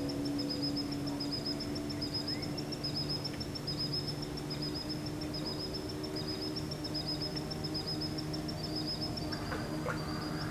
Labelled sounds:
Common Sandpiper (Actitis hypoleucos)
- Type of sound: call